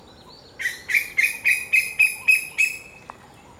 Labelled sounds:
Asian Koel (Eudynamys scolopaceus)
- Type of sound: call
- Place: Satay by the Bay, Singapore
- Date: 2019-04-02 06:55
- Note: Fever pitched call